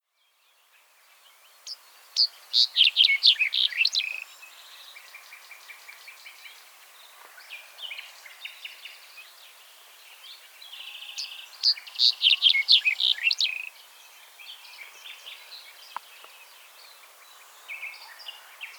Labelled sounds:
Black-headed Bunting (Emberiza melanocephala)
- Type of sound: song
- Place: Loutros, Evros, Greece
- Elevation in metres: 50
- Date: 2017-05-04 07:00